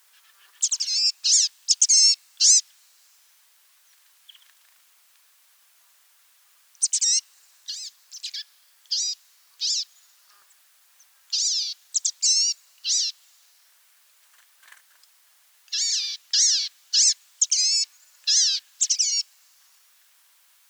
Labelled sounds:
Blue-grey Gnatcatcher (Polioptila caerulea)